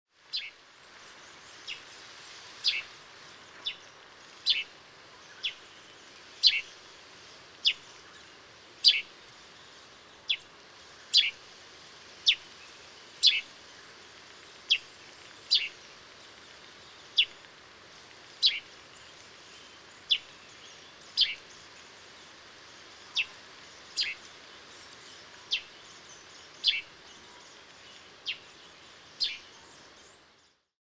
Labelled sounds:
Northern Grey-headed Sparrow (Passer griseus)
- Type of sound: song
- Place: Tujering, Gambia
- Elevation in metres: 20
- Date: 2018-06-25 07:00